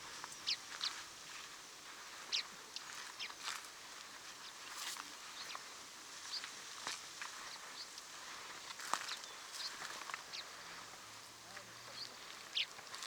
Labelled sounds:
Blyth's Pipit (Anthus godlewskii)
- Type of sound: flight call
- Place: Argalant, Töv, Mongolia
- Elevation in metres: 1200
- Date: 2022-09-10 08:00